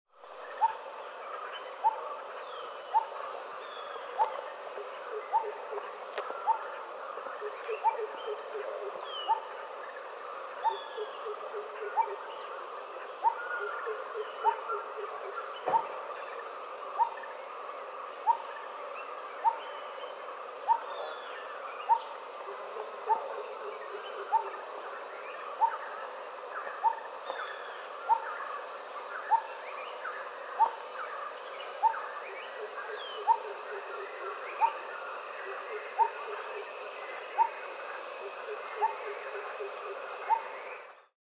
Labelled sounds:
Malabar Barbet (Psilopogon malabaricus)